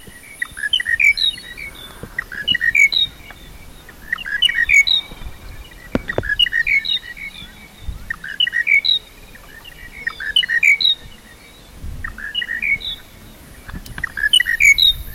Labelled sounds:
Monotonous Lark (Mirafra passerina)
- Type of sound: song
- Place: Potgietersrus, Bosveld, Limpopo, South Africa
- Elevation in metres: 1300
- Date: 2013-12-15 14:30
- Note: Huge flock calling in thorn trees